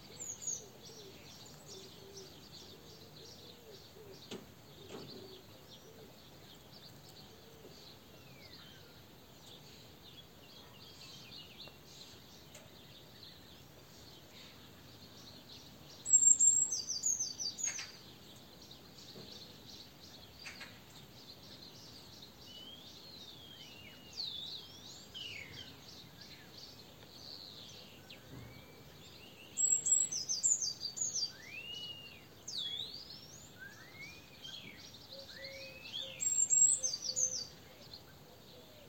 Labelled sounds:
Eurasian Blue Tit (Cyanistes caeruleus)
- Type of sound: call